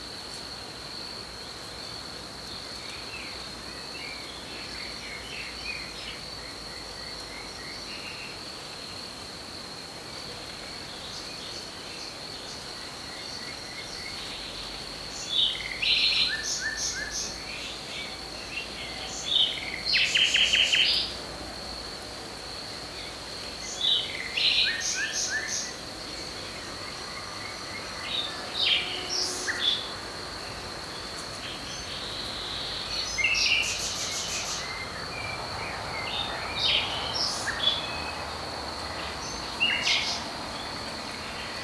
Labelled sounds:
Common Nightingale (Luscinia megarhynchos)
- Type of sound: song